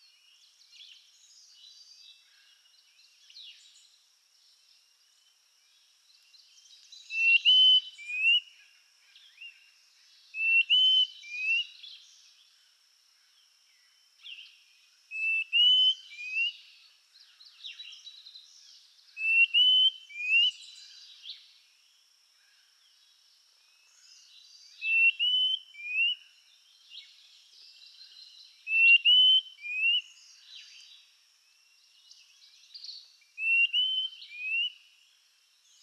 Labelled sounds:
Greater Pewee (Contopus pertinax)